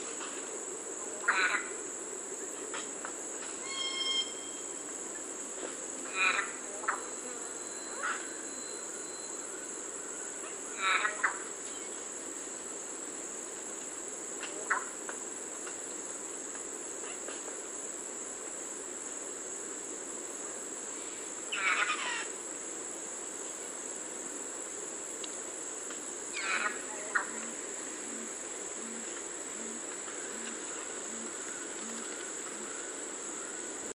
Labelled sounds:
Palm Cockatoo (Probosciger aterrimus)
- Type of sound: call